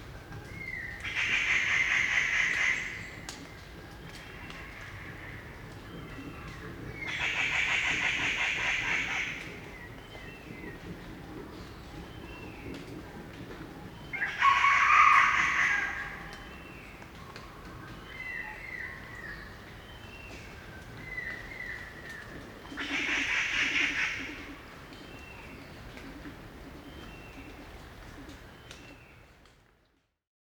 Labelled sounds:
Rufous Treepie (Dendrocitta vagabunda)
- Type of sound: call